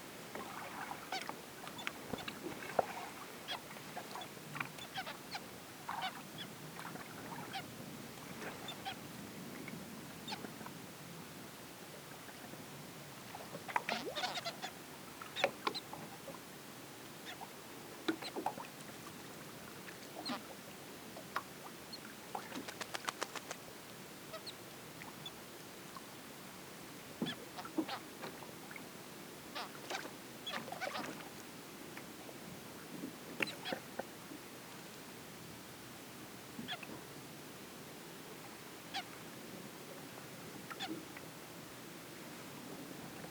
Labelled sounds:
Sabine's Gull (Xema sabini)
- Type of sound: call
- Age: adult
- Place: Bay of Biscay (near Hoëdic), Morbihan, Brittany, France
- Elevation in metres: -30
- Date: 2021-10-08 18:30